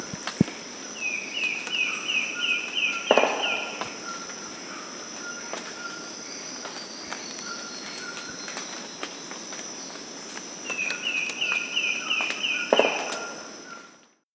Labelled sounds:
Red-necked Woodpecker (Campephilus rubricollis)
- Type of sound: drumming
- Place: Reserva Natural La Isla Escondida, Orito, Putumayo, Colombia
- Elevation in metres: 850
- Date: 2019-01-04 08:00